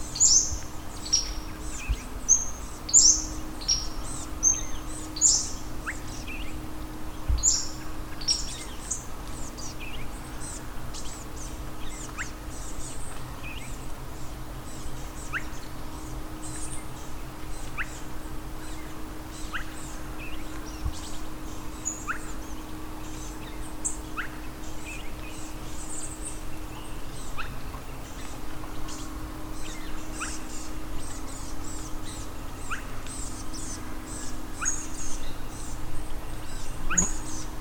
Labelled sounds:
Pacific-slope Flycatcher (Empidonax difficilis)